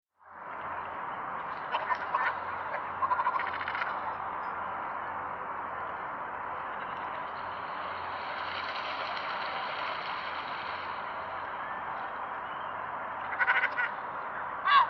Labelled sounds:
Great Cormorant (Phalacrocorax carbo)
- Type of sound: call
- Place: Achterhaven Zeebrugge, West-Vlaanderen, Belgium
- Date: 2007-02-04 10:20
- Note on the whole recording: Calling when harassed by a gull